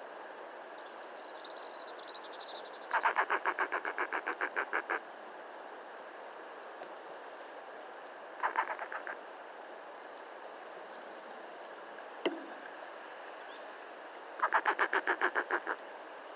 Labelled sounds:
Roseate Spoonbill (Platalea ajaja)
- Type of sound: call